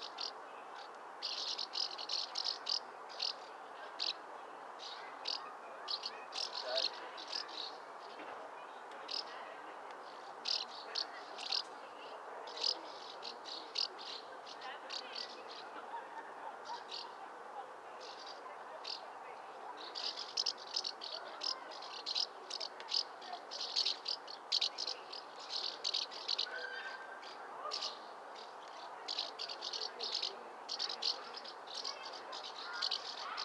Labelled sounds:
Common House Martin (Delichon urbicum)
- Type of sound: flight call